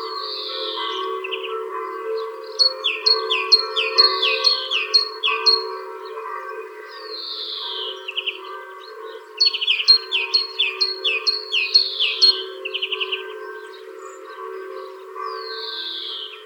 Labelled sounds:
European Greenfinch (Chloris chloris)